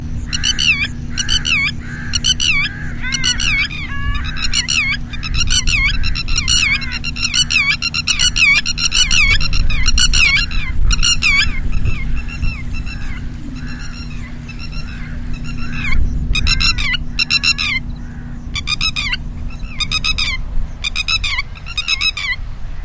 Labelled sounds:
Red-wattled Lapwing (Vanellus indicus)
- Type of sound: call
- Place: Dibba Al Fujairah, Fujairah, United Arab Emirates
- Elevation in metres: 20
- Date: 2017-02-01 15:00